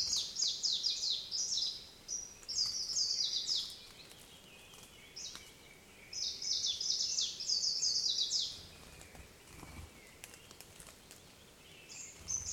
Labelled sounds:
Greenish Warbler (Phylloscopus trochiloides)
- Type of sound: song